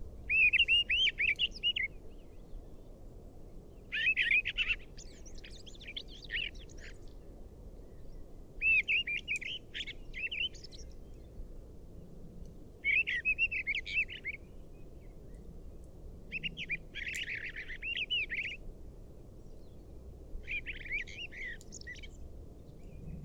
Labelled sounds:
Mistle Thrush (Turdus viscivorus)
- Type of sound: song